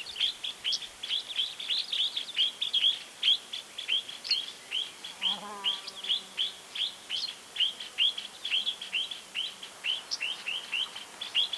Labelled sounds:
Eastern Rock Nuthatch (Sitta tephronota)
- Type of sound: alarm call